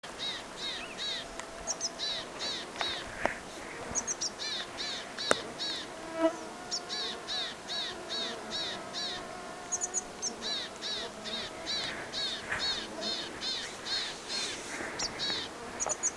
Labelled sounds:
Grey-headed Chickadee (Poecile cinctus)
- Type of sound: call
- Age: adult
- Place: Momskiy Natsional'nyy Ulus, Sakha Republic, Russian Federation
- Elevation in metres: 750
- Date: 2021-07-06 07:30